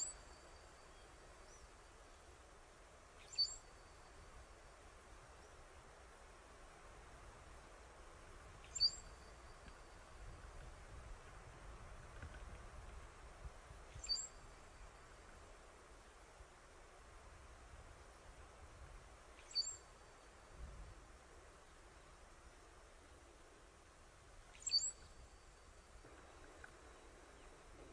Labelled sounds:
Screaming Cowbird (Molothrus rufoaxillaris)